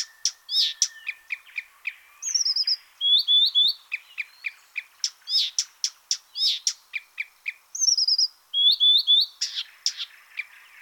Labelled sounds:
Blyth's Reed Warbler (Acrocephalus dumetorum)